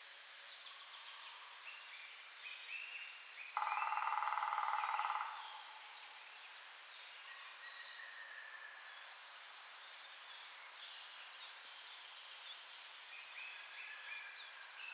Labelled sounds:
Grey-headed Woodpecker (Picus canus)
- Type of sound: drumming